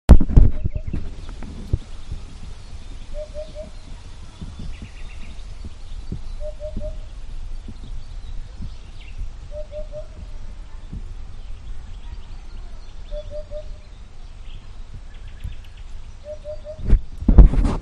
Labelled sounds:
Eurasian Hoopoe (Upupa epops)
- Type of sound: song
- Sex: male
- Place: corredor verde del guadiamar, sevilla, andalucía, Spain
- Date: 2014-06-02
- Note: A river with aquatic vegetation and a variated forest near it. Un río con remansos lleno de vegetación palustre y con bosque galería y bosque mediterráneo variado a su alrededor